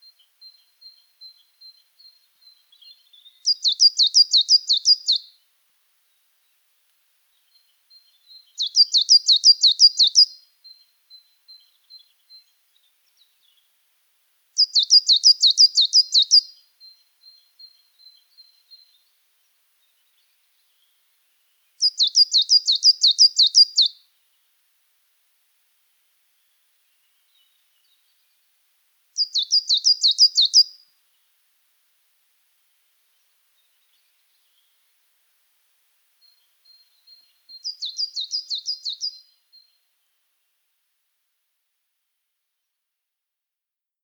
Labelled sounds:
Coal Tit (Periparus ater)
- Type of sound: song